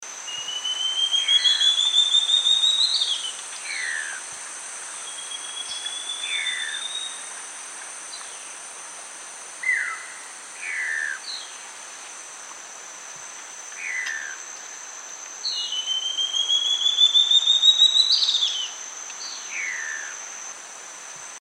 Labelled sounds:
Ocellated Antbird (Phaenostictus mcleannani)
- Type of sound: song
- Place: Nusagandi, Panama
- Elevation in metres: 360
- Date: 2016-12-18